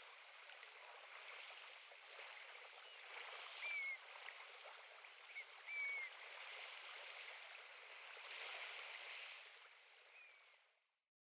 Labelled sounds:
Grey Plover (Pluvialis squatarola)
- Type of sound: flight call